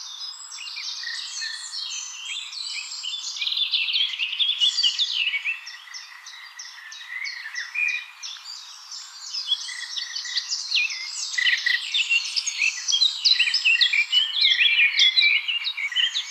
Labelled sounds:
Black Woodpecker (Dryocopus martius)
- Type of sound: flight call